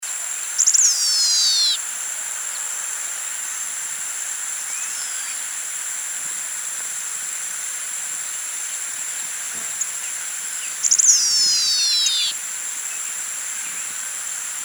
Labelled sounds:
Yellowish Pipit (Anthus lutescens)
- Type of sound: song
- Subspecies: lutescens
- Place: Reserva Ecológica de Guapiaçu, RJ, Brazil
- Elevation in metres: 30
- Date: 2005-04-07 15:00